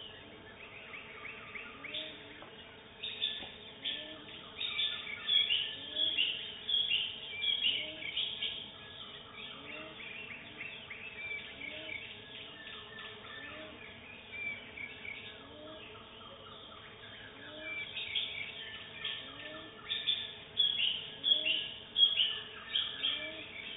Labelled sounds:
Lemon Dove (Columba larvata)
- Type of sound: call